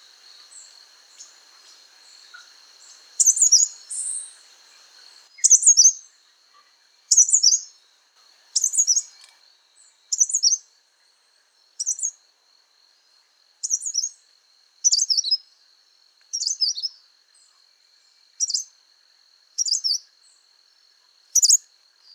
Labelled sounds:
Kloss's Leaf Warbler (Phylloscopus ogilviegranti)
- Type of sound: call
- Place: Pak Sha O, Sai Kung District, New Territories, Hong Kong, China
- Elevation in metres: 70
- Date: 2019-01-05 08:00
- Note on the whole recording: Evergreen broadleaf secondary forest. Subspecies unknown as winter visitor. 8dB NR, normalised, 12dB HP 1kHz